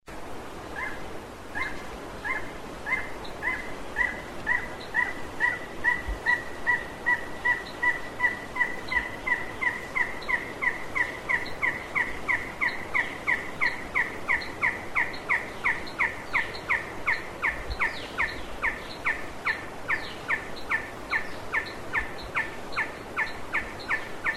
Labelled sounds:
Rufous-vented Tapaculo (Scytalopus femoralis)
- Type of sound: song
- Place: Peru below Abra Patricia, San Martin, Peru
- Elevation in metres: 2000
- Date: 2006-05-31